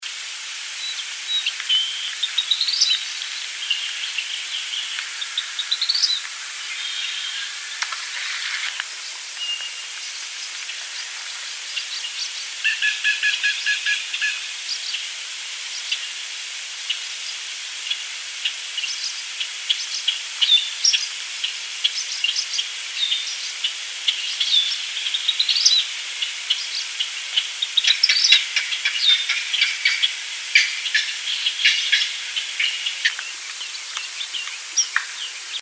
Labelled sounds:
Vermilion Flycatcher (Pyrocephalus obscurus)
- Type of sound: call, song
- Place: Kino Springs, Santa Cruz, Arizona, United States
- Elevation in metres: 1100
- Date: 1990-07-11
- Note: Natural song and call from a bird in riparian vegetation